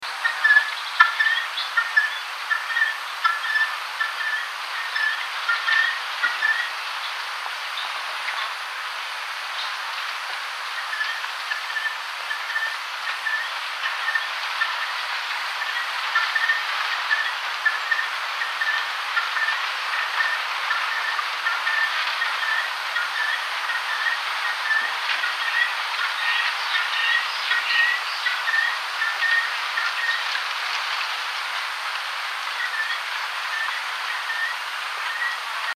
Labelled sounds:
Helmeted Guineafowl (Numida meleagris)
- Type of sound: call, pair
- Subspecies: mitratus
- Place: Liwonde NP southern area, Machinga, Southern Region, Malawi
- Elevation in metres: 480
- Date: 2015-12-04 16:44